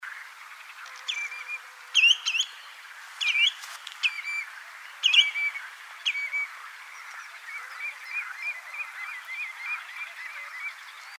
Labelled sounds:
Common Redshank (Tringa totanus)
- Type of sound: flight call
- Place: Gmina Stepnica, Goleniów County, West Pomeranian Voivodeship, Poland
- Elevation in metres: 0
- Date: 2022-06-07 15:00